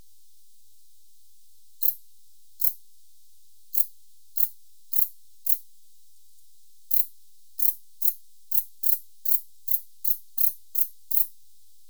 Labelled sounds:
Grey Bush-Cricket (Platycleis albopunctata)
- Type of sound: calling song
- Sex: male
- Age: adult
- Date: 2015-06-15
- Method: studio recording
- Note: original filename: PLAL1507 M00031+.WAV, in 10x10x10cm-cage, mittags